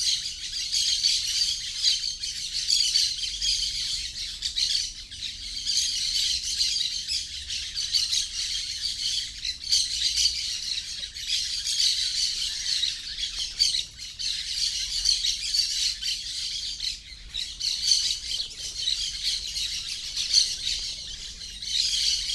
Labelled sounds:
Yellow-chevroned Parakeet (Brotogeris chiriri)
- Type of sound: song